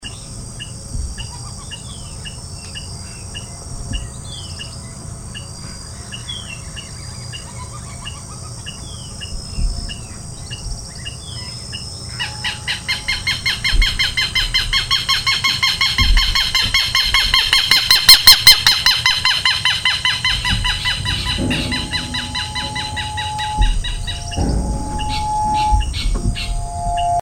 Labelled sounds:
Southern Lapwing (Vanellus chilensis)
- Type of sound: song
- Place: San Jose de Guaviare - Departamento del Guaviare, Colombia
- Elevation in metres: 50
- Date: 2012-06-26 13:33